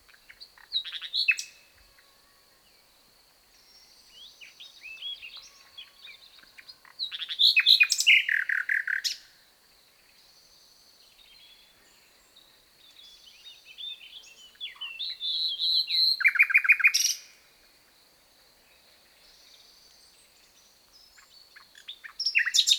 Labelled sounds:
Common Nightingale (Luscinia megarhynchos)
- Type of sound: song